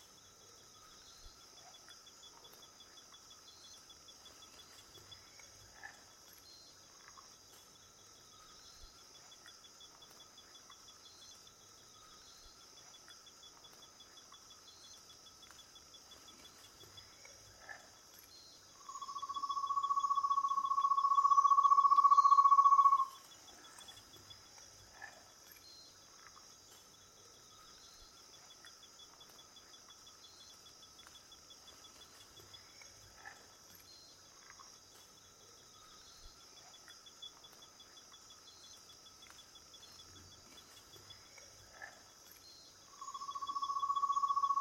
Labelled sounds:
Buff-fronted Owl (Aegolius harrisii)
- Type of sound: song